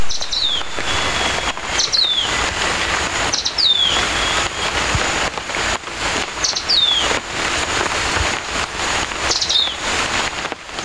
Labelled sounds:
Spot-winged Antbird (Myrmelastes leucostigma)
- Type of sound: song
- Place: Kapawi Lodge, 170km SE Puyo, Pastaza Province, Ecuador
- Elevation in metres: 260
- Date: 2001-04-08 12:00